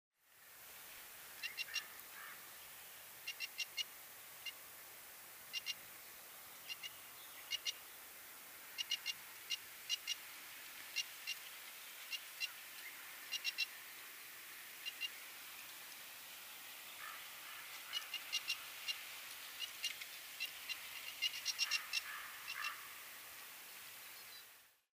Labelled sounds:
Lesser Goldfinch (Spinus psaltria)
- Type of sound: call
- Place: Tamarisk Grove, Anza Borrego SP, San Diego County, California, United States
- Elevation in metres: 420
- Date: 2012-03-14 14:00
- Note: faint calls